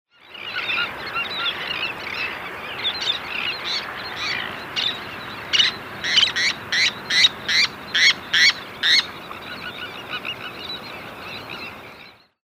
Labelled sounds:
Least Tern (Sternula antillarum)
- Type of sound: flight call
- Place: Tijuana Slough NWR, trail from south end of 5th street, Imperial Beach, California, United States
- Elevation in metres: 0
- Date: 2015-04-21 08:51
- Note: flying over estuary